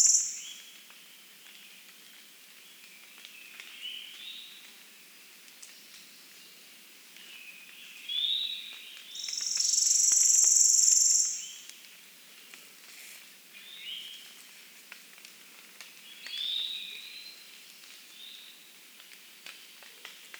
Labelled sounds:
Worm-eating Warbler (Helmitheros vermivorum)
- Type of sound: song